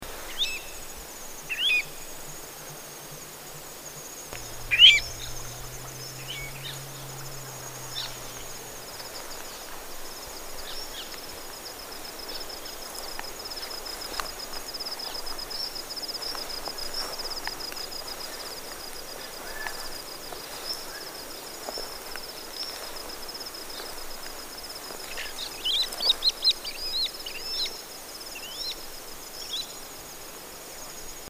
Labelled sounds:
Pacific Golden Plover (Pluvialis fulva)
- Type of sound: call, flight call
- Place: Fera airstrip, Isabel Province, Solomon Islands
- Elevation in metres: 0
- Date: 2015-09-27 06:48